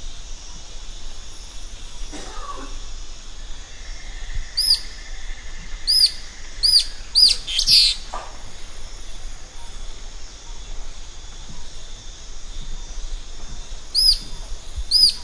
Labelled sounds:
Sulphury Flycatcher (Tyrannopsis sulphurea)
- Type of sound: dawn song